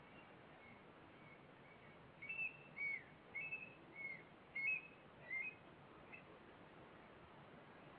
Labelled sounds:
Eurasian Stone-curlew (Burhinus oedicnemus)
- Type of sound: nocturnal flight call
- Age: adult
- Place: Cerín, Bañugues (Gozón, Asturies), Spain
- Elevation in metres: 50
- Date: 2021-04-16 01:46